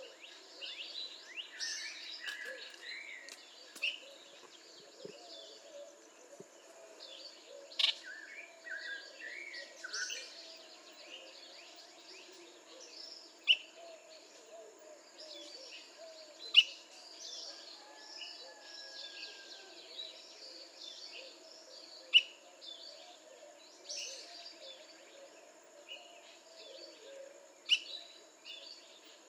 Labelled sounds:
Streak-backed Oriole (Icterus pustulatus)